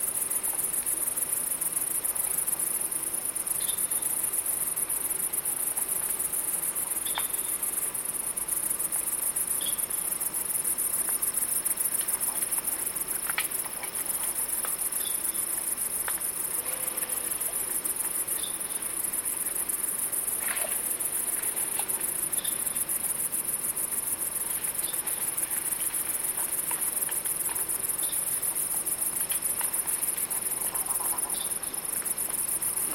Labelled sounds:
Water Rail (Rallus aquaticus)